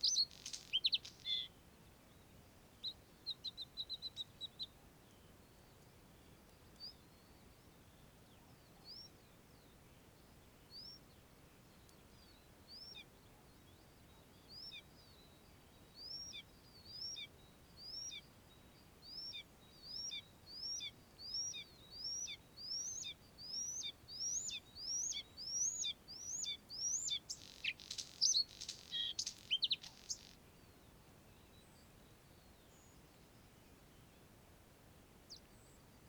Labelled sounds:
Bluethroat (Luscinia svecica)
- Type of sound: song